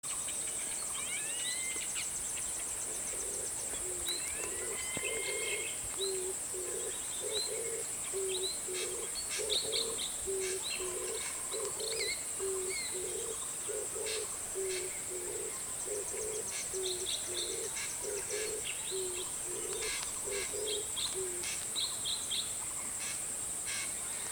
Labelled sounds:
Oriental Turtle Dove (Streptopelia orientalis)
- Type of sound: call
- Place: Tatkon, Yamethin, Naypyidaw Union Territory, Myanmar
- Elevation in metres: 440
- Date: 2015-10-27 09:00